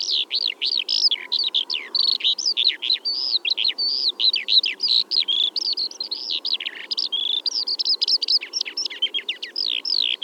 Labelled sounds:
Eurasian Skylark (Alauda arvensis)
- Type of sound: song